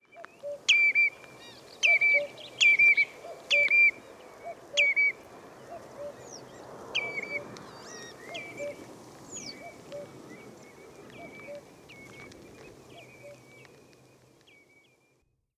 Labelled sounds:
Common Redshank (Tringa totanus)
- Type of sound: call
- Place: Arrondissement des Sables-d'Olonne (near Notre-Dame-de-Monts), Vendée, Pays de la Loire, France
- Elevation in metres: 0
- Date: 2021-04-18 18:46